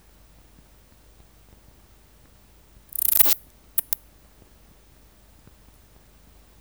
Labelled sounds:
Asturian Saddle Bush-cricket (Lluciapomaresius asturiensis)
- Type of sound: calling song
- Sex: male
- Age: adult
- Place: D. Vila Real, S. de Alvao, Mondim de Basto, Portugal
- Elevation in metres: 700
- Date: 1993-09-13
- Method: studio recording
- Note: Filename: uras9314_125.wav; light: position-detection lamp; tape no.: R93-3; freisitzend; Mikroentfernung 5 cm